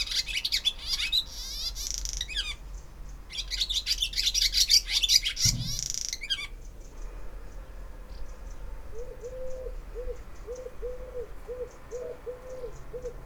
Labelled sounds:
Barn Swallow (Hirundo rustica)
- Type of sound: call